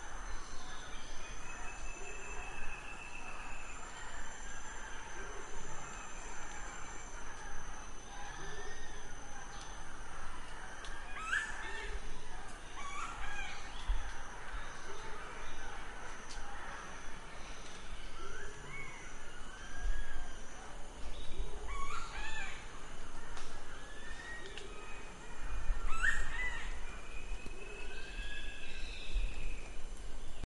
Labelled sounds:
Scaly-breasted Woodpecker (Celeus grammicus)